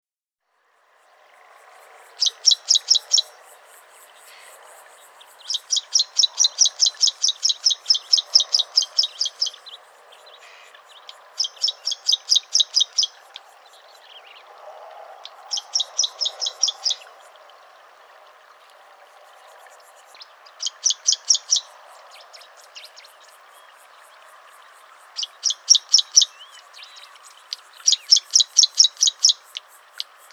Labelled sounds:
Drakensberg Prinia (Prinia hypoxantha)
- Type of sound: song
- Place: Hhohho, Swaziland
- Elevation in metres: 1500
- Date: 2006-02-28 08:00